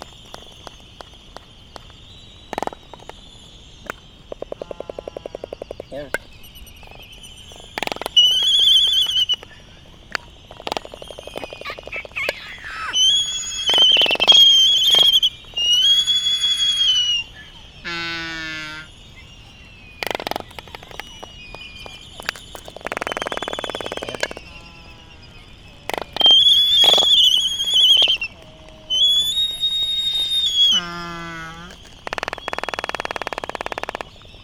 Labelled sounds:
Laysan Albatross (Phoebastria immutabilis)